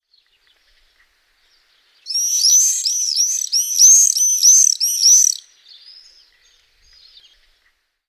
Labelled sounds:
Common Swift (Apus apus)
- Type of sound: call
- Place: Bda. Las Marismas (near La Puebla del Río), Sevilla, Andalucía, Spain
- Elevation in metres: 0
- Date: 2019-04-14 10:00